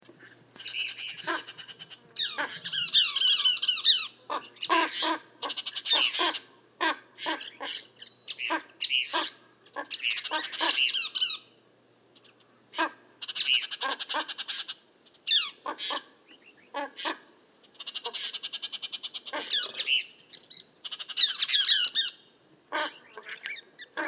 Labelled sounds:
Northern Raven (Corvus corax)
- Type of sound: call, calls while being mobbed
- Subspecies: sinuatus
- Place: Portal, Arizona, United States
- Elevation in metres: 1400
- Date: 2020-06-17 07:36